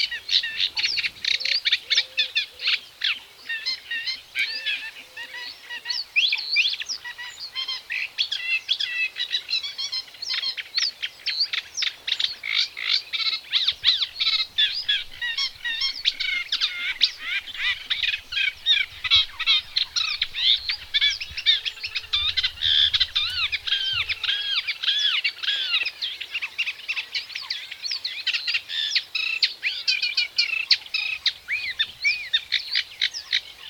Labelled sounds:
Eurasian Reed Warbler (Acrocephalus scirpaceus)
- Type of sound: song